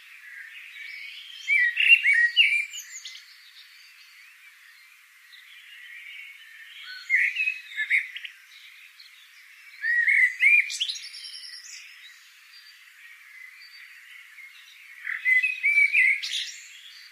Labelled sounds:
Common Blackbird (Turdus merula)
- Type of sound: song